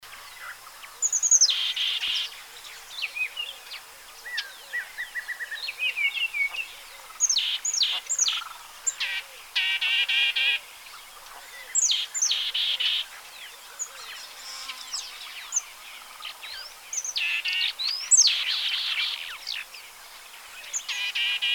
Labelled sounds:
Acacia Tit (Melaniparus thruppi)
- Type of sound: song
- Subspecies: barakae
- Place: Buffalo Springs NP, Kenya
- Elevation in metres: 900
- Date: 2018-11-16 07:19